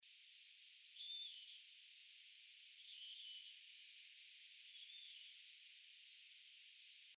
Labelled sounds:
Water Rail (Rallus aquaticus)
- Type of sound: call, flight call
- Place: Mortel, Mook en Middelaar, Limburg, Netherlands
- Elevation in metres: 20
- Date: 2019-02-19 22:48